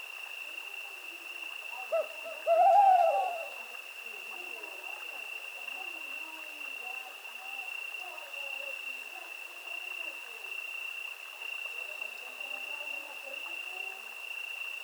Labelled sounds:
Tawny Owl (Strix aluco)
- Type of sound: call